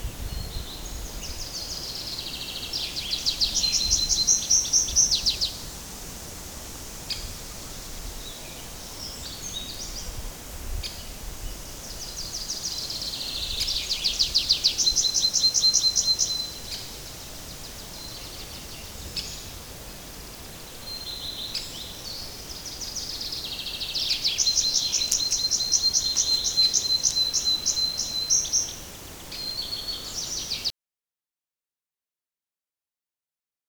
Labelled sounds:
Tree Pipit (Anthus trivialis)
- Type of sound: song